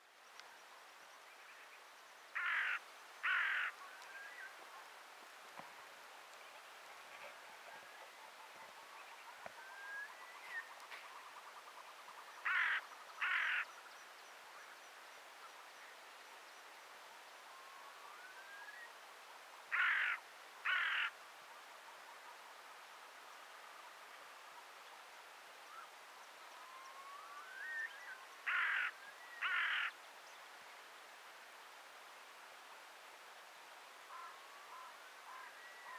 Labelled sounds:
Himalayan Snowcock (Tetraogallus himalayensis)
- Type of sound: song
- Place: Almaty, Karasay District, Almatı oblısı, Kazakhstan
- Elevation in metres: 2700
- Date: 2018-05-01 07:00